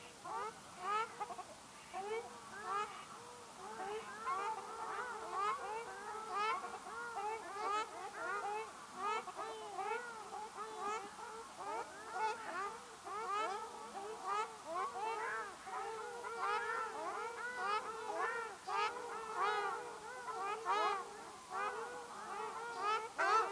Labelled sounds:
Ruddy Shelduck (Tadorna ferruginea)
- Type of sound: call